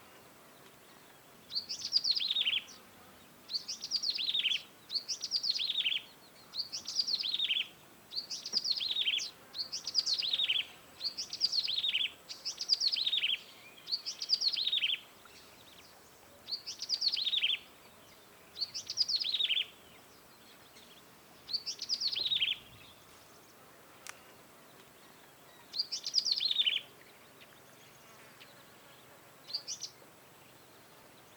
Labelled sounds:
Yellow-bellied Prinia (Prinia flaviventris)
- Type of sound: song
- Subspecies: delacouri
- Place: Kumphawapi Lake, Thailand
- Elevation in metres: 170
- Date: 2017-07-21 11:24